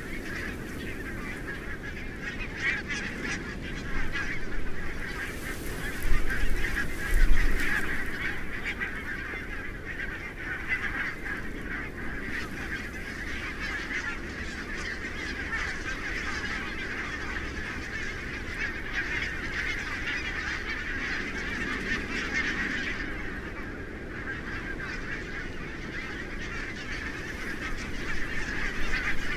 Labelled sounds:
Barnacle Goose (Branta leucopsis)